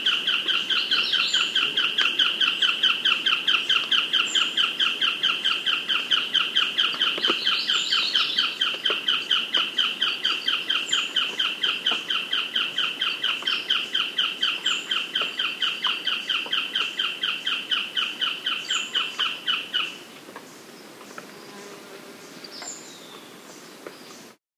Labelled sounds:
El Oro Tapaculo (Scytalopus robbinsi)
- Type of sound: song